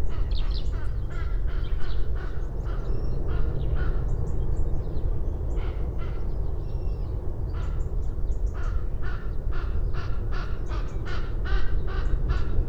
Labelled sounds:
Northern Raven (Corvus corax)